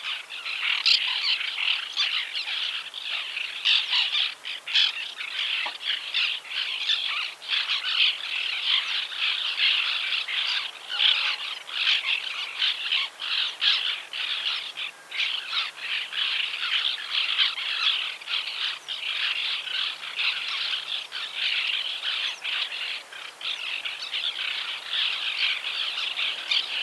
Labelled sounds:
White-winged Tern (Chlidonias leucopterus)
- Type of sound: flight call